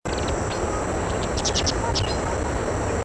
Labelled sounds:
White-banded Swallow (Atticora fasciata)
- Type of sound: flight call
- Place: Pastaza: Canelos, Ecuador
- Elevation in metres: 500
- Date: 1996-09-19